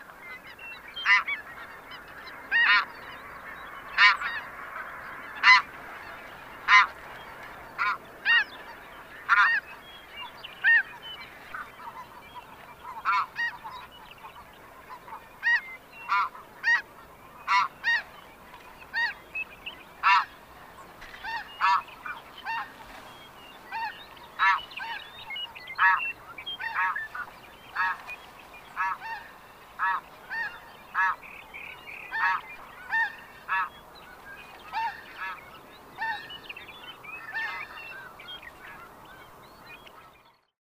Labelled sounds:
Snow Goose (Anser caerulescens)
- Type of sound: flight call